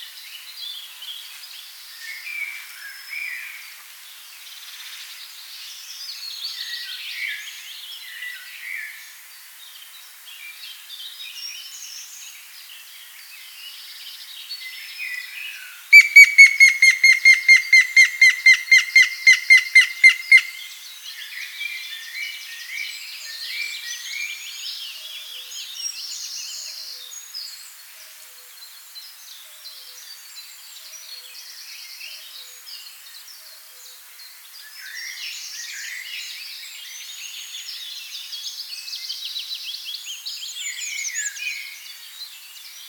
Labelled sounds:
Grey-headed Woodpecker (Picus canus)
- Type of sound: song